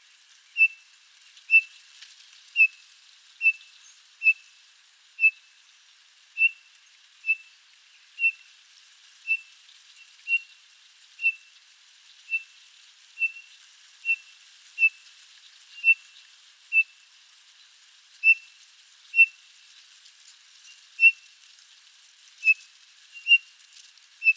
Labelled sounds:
Townsend's Solitaire (Myadestes townsendi)
- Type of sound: call